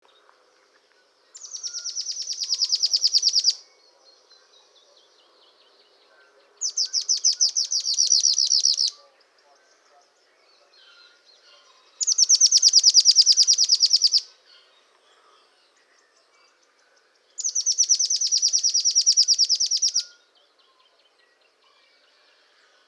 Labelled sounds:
Whitehead (Mohoua albicilla)
- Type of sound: song
- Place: Tiritiri Matangi Island, New Zealand
- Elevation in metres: 60
- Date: 2013-10-02 08:00
- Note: duo